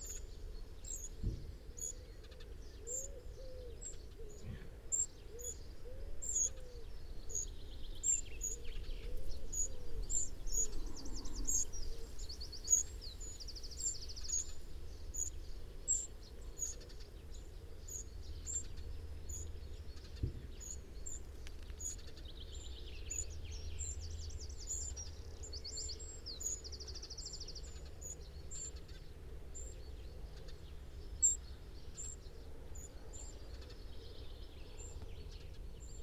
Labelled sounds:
Eurasian Wren (Troglodytes troglodytes)
- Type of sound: call